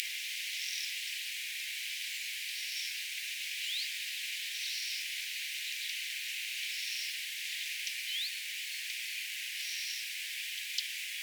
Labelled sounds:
Taiga Flycatcher (Ficedula albicilla)
- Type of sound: call
- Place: Baikal Ringing Station, Tankhoy, Irkutsk, Russian Federation
- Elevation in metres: 440
- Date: 2018-05-24 05:35